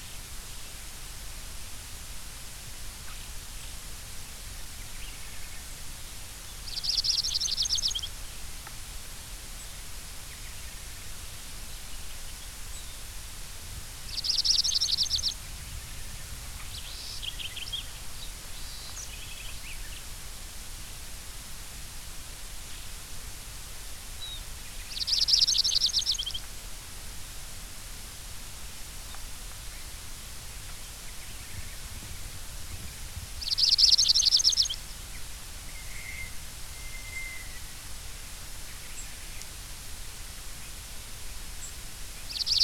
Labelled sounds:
Ochre-breasted Pipit (Anthus nattereri)
- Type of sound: song